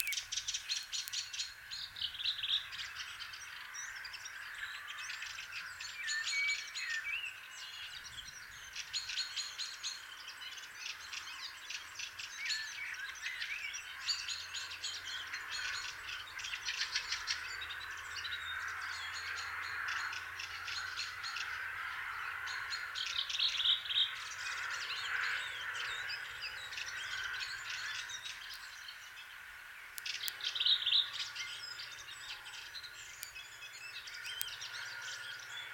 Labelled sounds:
Redwing (Turdus iliacus)
- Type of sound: call, song
- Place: Gmina Goniądz (near Mierkienniki), moniecki, podlaskie, Poland
- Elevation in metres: 110
- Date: 2019-03-30 18:15
- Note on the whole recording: in reeds, sleeping place